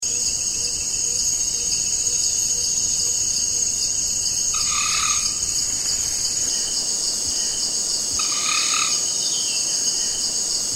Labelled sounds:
Rufous-sided Broadbill (Smithornis rufolateralis)
- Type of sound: song
- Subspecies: rufolateralis
- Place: Ashanti Forest Region, Ghana
- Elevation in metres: 200
- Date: 2010-03-04
- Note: A single bird seen doing it's display flight. Length between flights shortened on the recording